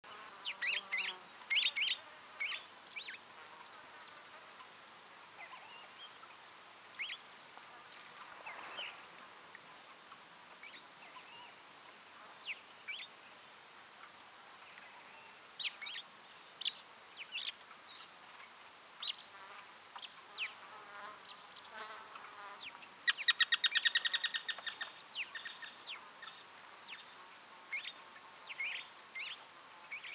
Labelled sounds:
Grey-backed Sparrow-Lark (Eremopterix verticalis)
- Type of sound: call
- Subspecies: damarensis
- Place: Koa Dunes (near Aggeneys), Namakwa, Northern Cape, South Africa
- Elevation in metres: 850
- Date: 2019-10-25 08:27